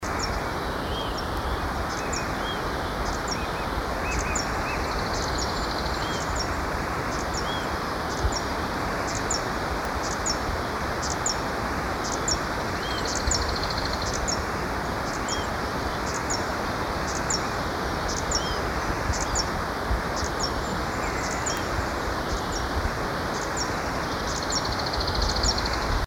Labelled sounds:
Lesser Violetear (Colibri cyanotus)
- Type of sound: song
- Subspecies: cyanotus
- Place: Napo: pass of Cord. de los Guacamayos, Ecuador
- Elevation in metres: 2250
- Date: 1994-06-29